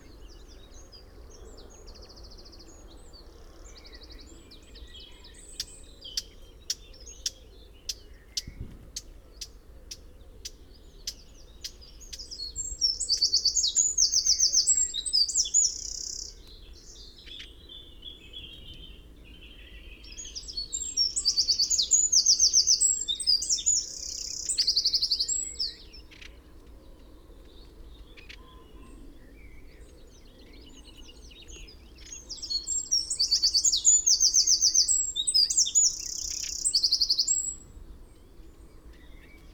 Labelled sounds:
Eurasian Blackcap (Sylvia atricapilla)